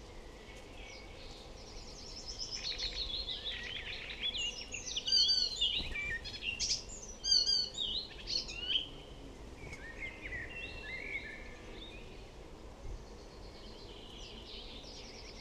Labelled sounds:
Icterine Warbler (Hippolais icterina)
- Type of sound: song